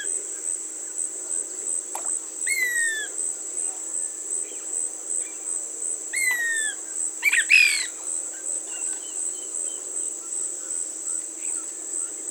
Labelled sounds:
Swainson's Flycatcher (Myiarchus swainsoni)
- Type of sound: crepuscular song